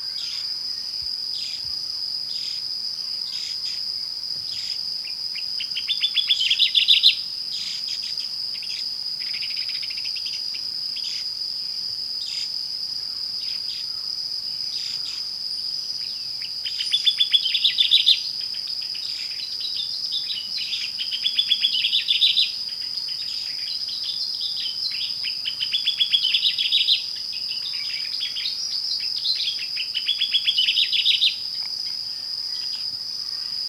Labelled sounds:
Two-banded Warbler (Myiothlypis bivittata)